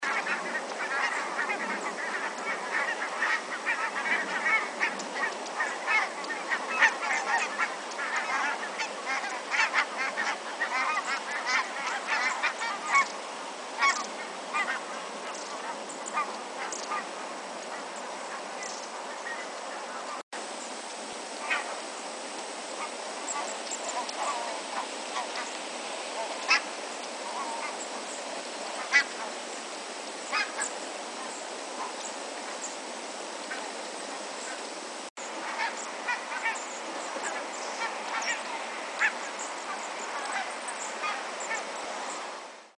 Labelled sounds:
Barnacle Goose (Branta leucopsis)
- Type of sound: call
- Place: De Bataaf, Den Haag, ZH, Netherlands
- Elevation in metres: 4
- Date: 2010-12-19 11:15